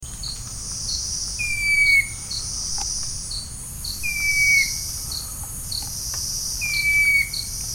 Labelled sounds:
Rufous-crowned Antpitta (Pittasoma rufopileatum)
- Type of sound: song
- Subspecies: rufopileatum
- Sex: male
- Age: adult
- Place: Reserva Mangaloma, Pichincha, Ecuador
- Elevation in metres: 800
- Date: 2010-01-27 12:00